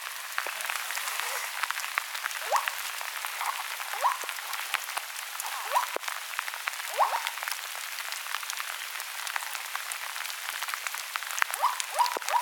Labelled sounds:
Black-throated Huet-huet (Pteroptochos tarnii)
- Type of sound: call